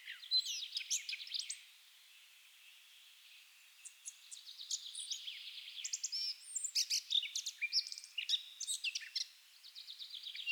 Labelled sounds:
Eurasian Blackcap (Sylvia atricapilla)
- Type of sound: song